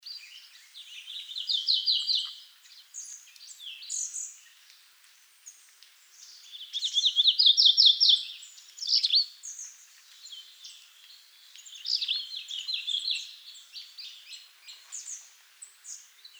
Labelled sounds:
Painted Whitestart (Myioborus pictus)
- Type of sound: song
- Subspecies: pictus
- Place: Mesa de Arturo area, above Urique, Chihuahua, Mexico
- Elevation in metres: 2100
- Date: 2013-08-13 08:27